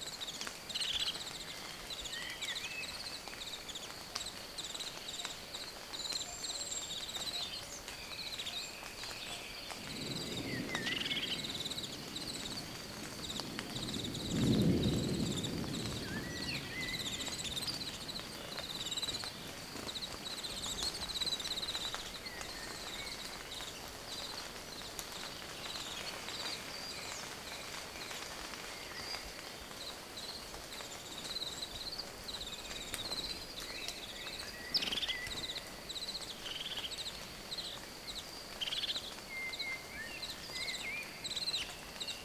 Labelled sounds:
European Crested Tit (Lophophanes cristatus)